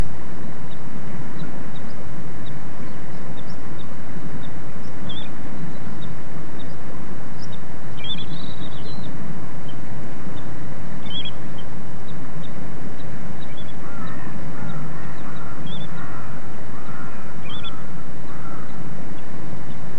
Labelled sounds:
American Golden Plover (Pluvialis dominica)
- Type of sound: flight call
- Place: Ballyvoge, Cork, County Cork, Ireland
- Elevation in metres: 50
- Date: 2021-10-11 07:30